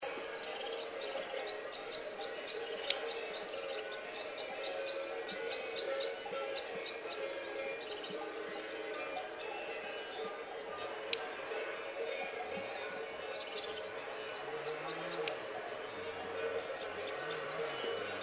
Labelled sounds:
Black Redstart (Phoenicurus ochruros)
- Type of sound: alarm call, call
- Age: adult, juvenile
- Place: Berga, El Berguedà, Catalunya, Spain
- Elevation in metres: 700
- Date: 2020-07-24 09:00
- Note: Female or juvenile